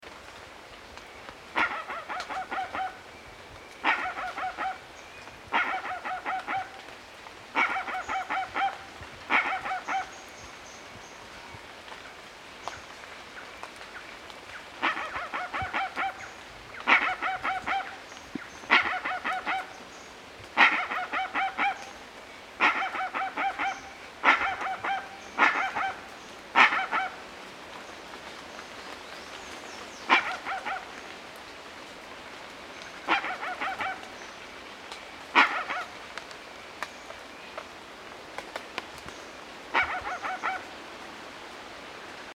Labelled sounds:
White-crested Guan (Penelope pileata)
- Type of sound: call
- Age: adult
- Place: Parauapebas, Para, Brazil
- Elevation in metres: 440
- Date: 2020-03-12 06:30